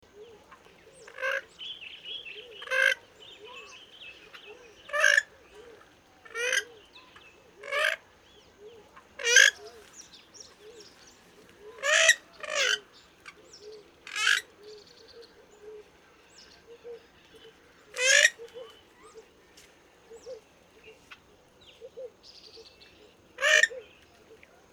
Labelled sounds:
African Swamphen (Porphyrio madagascariensis)
- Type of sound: call
- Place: Lake Awassa, Ethiopia
- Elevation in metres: 1700
- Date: 2015-01-09 07:45